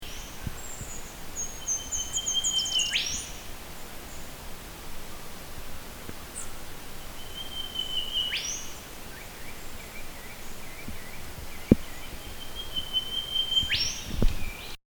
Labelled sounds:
Western Whistler (Pachycephala fuliginosa)
- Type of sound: song
- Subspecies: occidentalis
- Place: Crowea, Shire of Manjimup, Western Australia, Australia
- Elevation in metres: 170
- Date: 2017-04-16 14:00